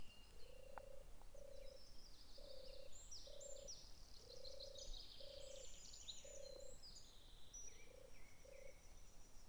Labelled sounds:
European Turtle Dove (Streptopelia turtur)
- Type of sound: song
- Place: Great Britain (near Harwood Dale), North Yorkshire, England, United Kingdom
- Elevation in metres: 220
- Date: 2021-05-03 09:30